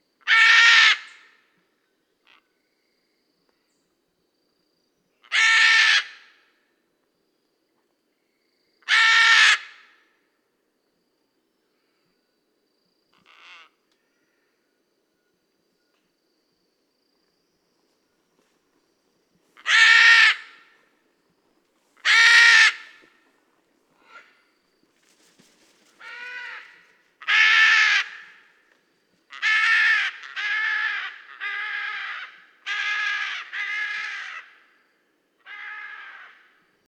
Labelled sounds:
Red-and-green Macaw (Ara chloropterus)
- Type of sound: call